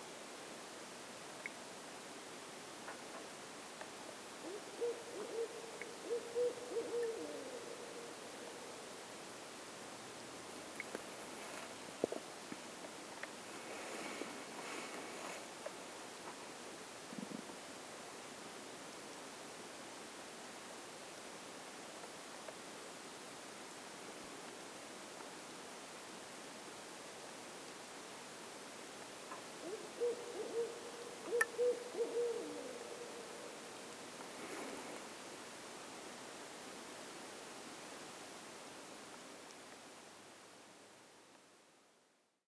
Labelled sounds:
Barred Owl (Strix varia)
- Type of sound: song